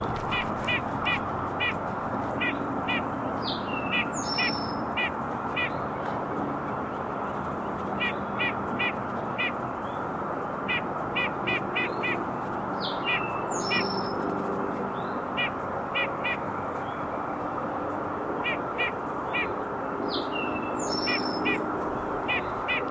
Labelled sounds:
White-breasted Nuthatch (Sitta carolinensis)
- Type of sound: call
- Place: Sharp's Ridge Memorial Park, Knoxville, Tennessee, United States
- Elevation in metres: 400
- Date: 2014-04-17 08:00